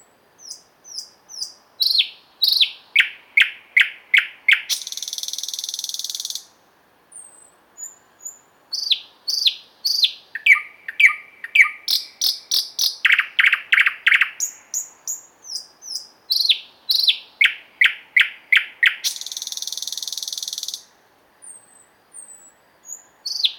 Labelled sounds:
Thrush Nightingale (Luscinia luscinia)
- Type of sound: song